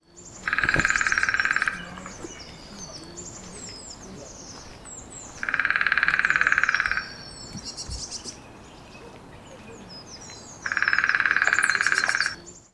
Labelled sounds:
Lesser Spotted Woodpecker (Dryobates minor)
- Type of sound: drumming
- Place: Gothenburg, Gothenburg Municipality, Västra Götalands län, Sweden
- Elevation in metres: 40
- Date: 2022-04-23 08:30